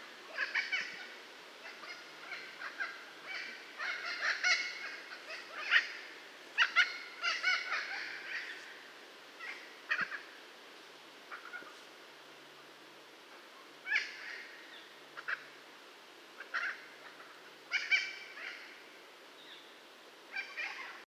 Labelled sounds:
Thick-billed Parrot (Rhynchopsitta pachyrhyncha)
- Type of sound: call